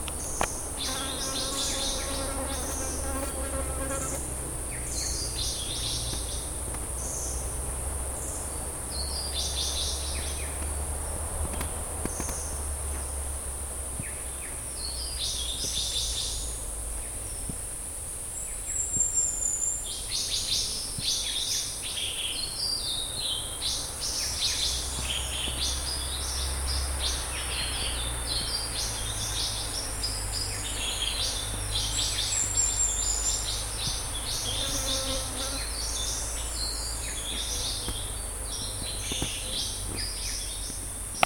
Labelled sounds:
White-bellied Fantail (Rhipidura euryura)
- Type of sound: song
- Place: ijen east java, Indonesia
- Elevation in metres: 1400
- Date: 2017-09-06 09:00
- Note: white bellied fantail seen in close proximity to song